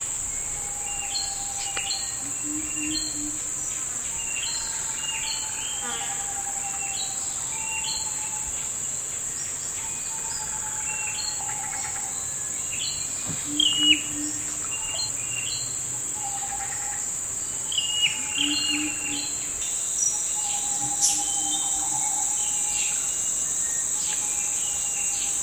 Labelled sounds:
Greater Coucal (Centropus sinensis)
- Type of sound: song
- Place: Menanggol tributary, Lower Kinabatangan River, Sabah, Borneo, Malaysia
- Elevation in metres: 10
- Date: 2013-08-21 08:00